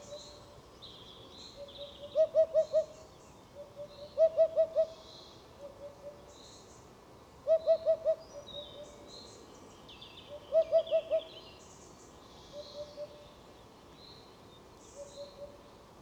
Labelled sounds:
Eurasian Hoopoe (Upupa epops)
- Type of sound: song